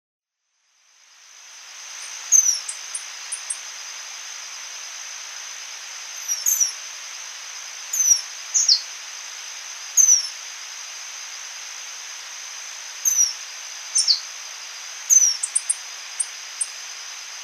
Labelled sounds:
Scrub Tanager (Stilpnia vitriolina)
- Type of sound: call, song
- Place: El Eden del Combeima, Ibagué, Tolima, Colombia
- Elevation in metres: 1600
- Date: 2022-11-05 08:59